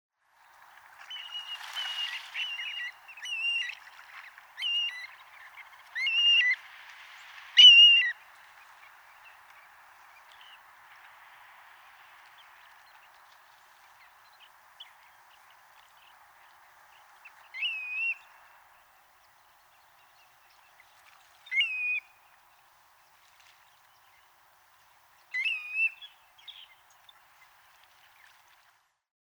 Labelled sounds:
Grey Plover (Pluvialis squatarola)
- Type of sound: alarm call, flight call
- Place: Biolab Road, Canaveral National Seashore, Brevard County, Florida, United States
- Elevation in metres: 0
- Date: 2013-11-07 09:19
- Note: part of a mixed-species shorebird flock, flock suddenly took flight in alarm with the Black-bellied Plover (Grey Plover) being by far the most vocal. they were feeding on the shore, this is part of Killdeer recording XC161306